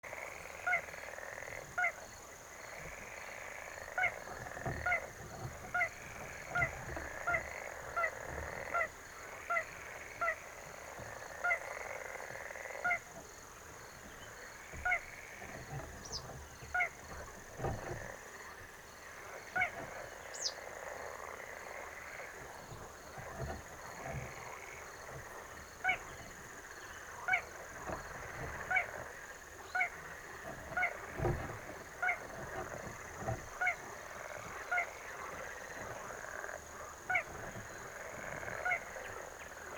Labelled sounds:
Little Crake (Zapornia parva)
- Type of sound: call-song
- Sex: male
- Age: adult
- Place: Novoe Arlanovo, Yalchiksky District, Chuvashia Republic, Russian Federation
- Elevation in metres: 120
- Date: 2023-05-27 19:30